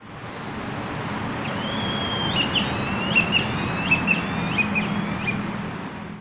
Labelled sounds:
Strong-billed Woodcreeper (Xiphocolaptes promeropirhynchus)
- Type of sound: song
- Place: Parque el Virrey, Bogotá, Colombia
- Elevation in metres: 2600
- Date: 2016-11-29 11:30